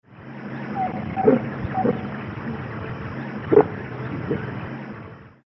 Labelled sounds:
Sungrebe (Heliornis fulica)
- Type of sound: song
- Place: Ruta Transpantaneira, Pantanal, MT, Brazil
- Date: 1997-04-23